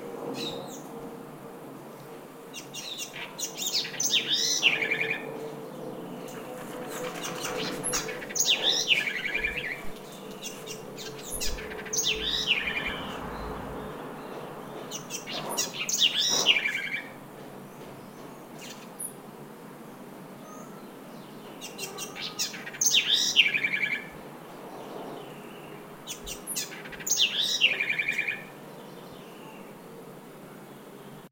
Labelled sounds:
House Wren (Troglodytes aedon)